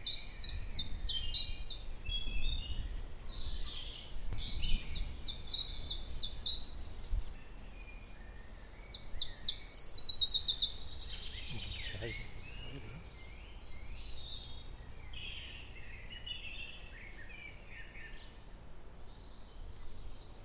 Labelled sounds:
Iberian Chiffchaff (Phylloscopus ibericus)
- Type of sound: song